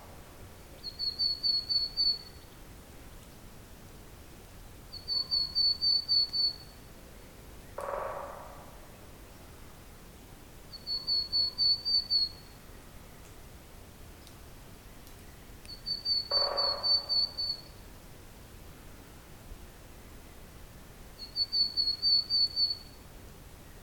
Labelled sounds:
Willow Tit (Poecile montanus)
- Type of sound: song